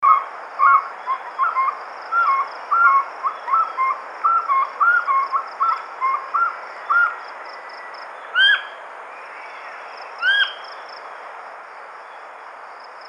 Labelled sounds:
Simeulue Scops Owl (Otus umbra)
- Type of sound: call
- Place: Simeulue Timur, Kabupaten Simeulue, Aceh, Indonesia
- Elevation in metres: 20
- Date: 2019-09-02 06:08